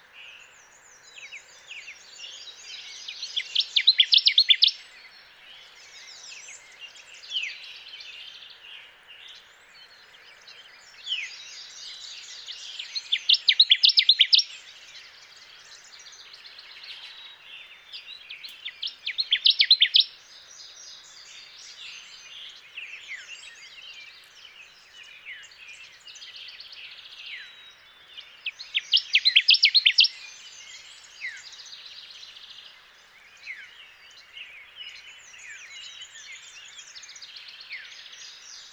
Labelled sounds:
Connecticut Warbler (Oporornis agilis)